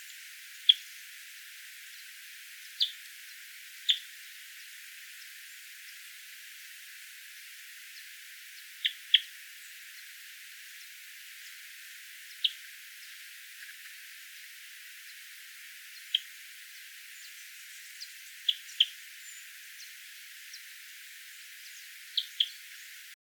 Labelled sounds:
Rufous-sided Crake (Laterallus melanophaius)
- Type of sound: call
- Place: Ubajay, Colón, Entre Ríos, Argentina
- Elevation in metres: 40
- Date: 2023-07-18 11:00